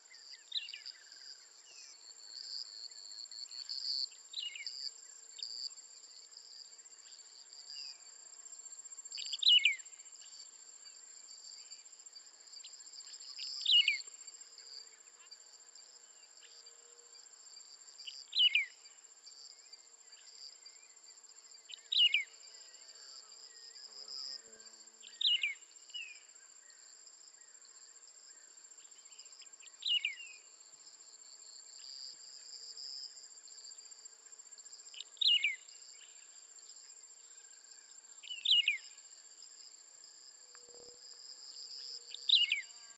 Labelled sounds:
Wedge-tailed Grass Finch (Emberizoides herbicola)
- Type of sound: song